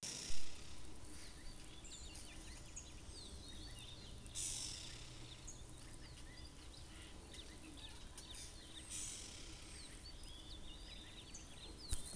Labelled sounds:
Chestnut-bellied Rock Thrush (Monticola rufiventris)
- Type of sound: call
- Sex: male
- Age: adult
- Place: Bao Shan Shi, Yun Nan Sheng, China
- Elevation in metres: 1600
- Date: 2023-01-28 08:48